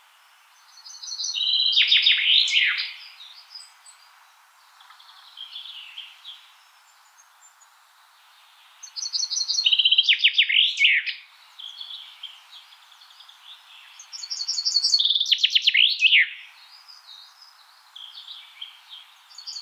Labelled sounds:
Common Chaffinch (Fringilla coelebs)
- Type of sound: song